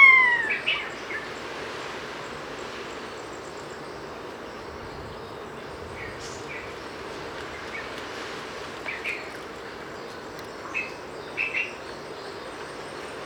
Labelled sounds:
Philippine Megapode (Megapodius cumingii)
- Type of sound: song